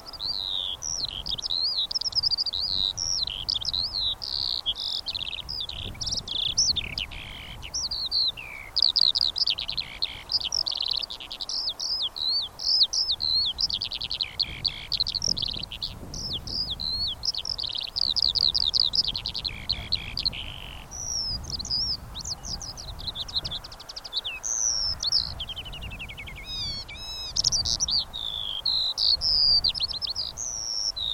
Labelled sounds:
Eurasian Skylark (Alauda arvensis)
- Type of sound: song